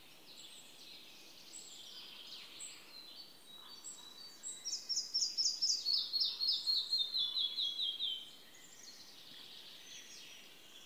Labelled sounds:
Red-breasted Flycatcher (Ficedula parva)
- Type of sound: song
- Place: Barnim (near Wandlitz), Brandenburg, Germany
- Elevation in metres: 60
- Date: 2022-05-22 07:00